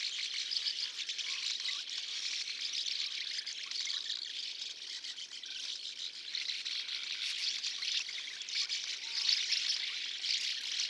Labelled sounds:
Pale Martin (Riparia diluta)